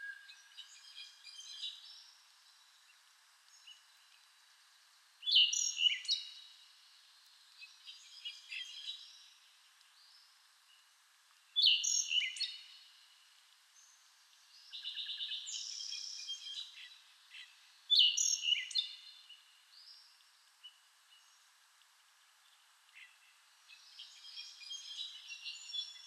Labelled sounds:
Orange-billed Nightingale-Thrush (Catharus aurantiirostris)
- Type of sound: song